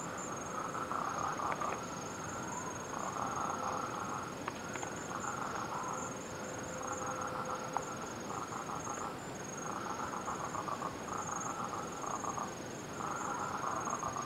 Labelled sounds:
Pepper Treefrog (Trachycephalus typhonius)